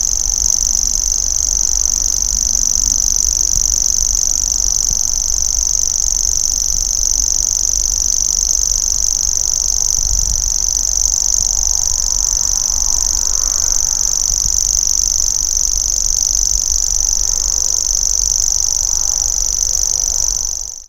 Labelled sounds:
Common Grasshopper Warbler (Locustella naevia)
- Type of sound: song